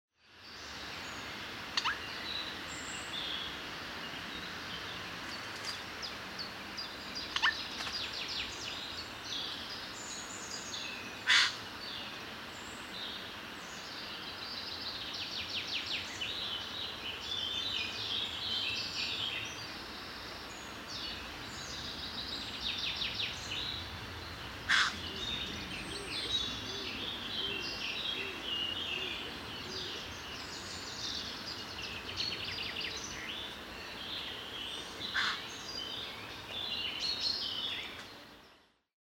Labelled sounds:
Eurasian Jay (Garrulus glandarius)
- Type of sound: call
- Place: Haacht, Vlaams-Brabant, Vlaanderen, Belgium
- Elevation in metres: 10
- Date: 2020-06-21 08:30